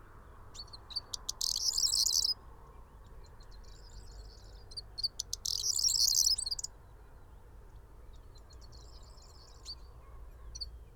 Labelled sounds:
Corn Bunting (Emberiza calandra)
- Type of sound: song